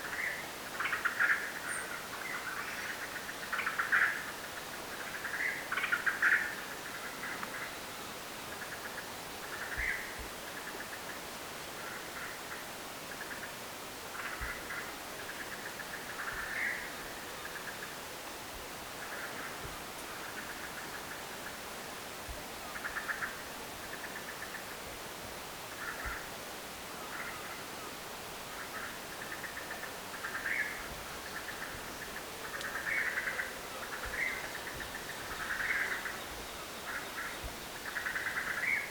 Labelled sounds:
Little Greenbul (Eurillas virens)